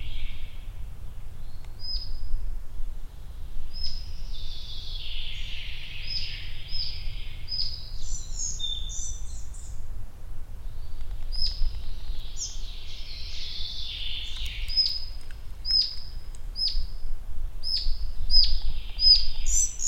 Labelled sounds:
Collared Flycatcher (Ficedula albicollis)